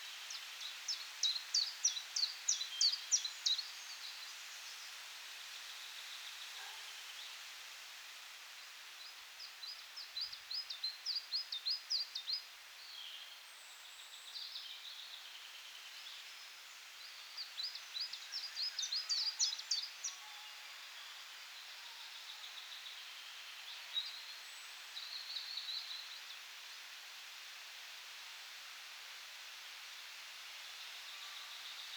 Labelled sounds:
Common Chiffchaff (Phylloscopus collybita)
- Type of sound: song